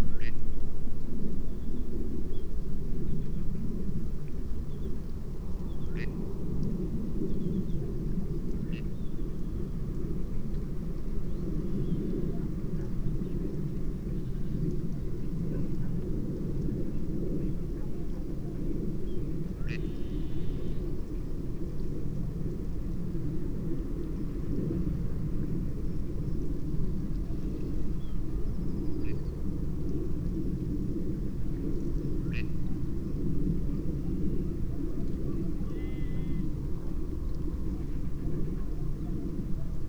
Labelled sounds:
Gadwall (Mareca strepera)